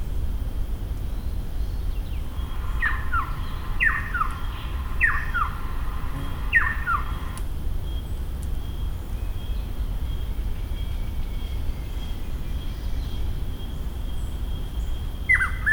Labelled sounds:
Rosy Thrush-tanager (Rhodinocichla rosea)
- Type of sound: song